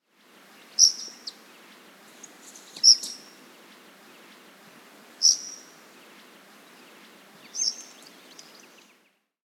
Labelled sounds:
Elegant Parrot (Neophema elegans)
- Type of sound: call
- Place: Flinders Ranges, South Australia, Australia
- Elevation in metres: 280
- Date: 2016-09-03 08:30